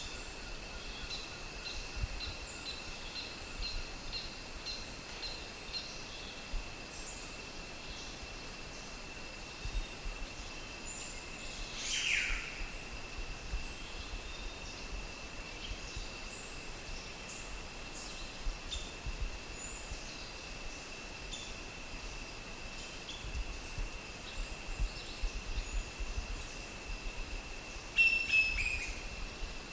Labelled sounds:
Cinnamon Woodpecker (Celeus loricatus)
- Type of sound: song